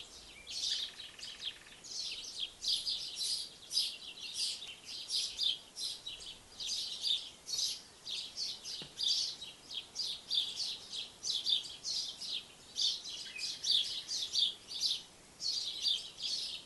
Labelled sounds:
House Sparrow (Passer domesticus)